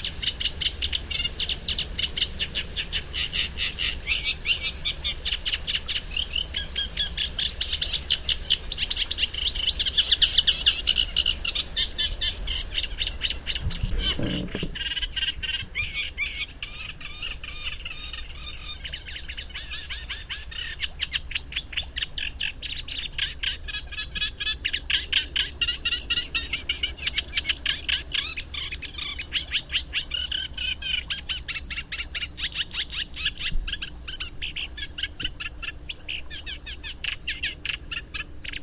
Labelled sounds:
Eurasian Reed Warbler (Acrocephalus scirpaceus)
- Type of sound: song